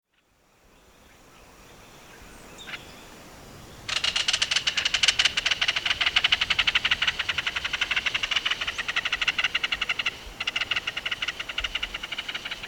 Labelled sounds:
Ringed Kingfisher (Megaceryle torquata)
- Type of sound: call
- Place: Sinnamary, savanes de la piste de St Elie, French Guiana
- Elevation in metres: 9
- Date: 2011-04-01